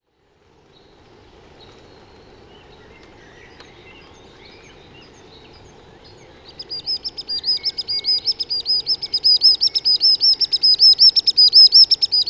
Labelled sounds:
Common Sandpiper (Actitis hypoleucos)
- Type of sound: song
- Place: Gemeinde Enns (near Enns), Linz-Land District, Upper Austria, Austria
- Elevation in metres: 240
- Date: 2022-05-06 18:00